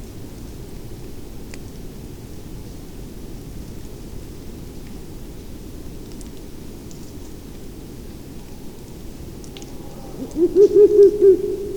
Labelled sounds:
Ural Owl (Strix uralensis)
- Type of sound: alarm call